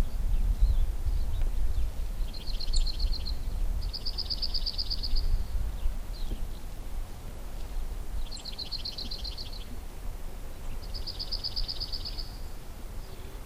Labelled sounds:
Cirl Bunting (Emberiza cirlus)
- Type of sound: song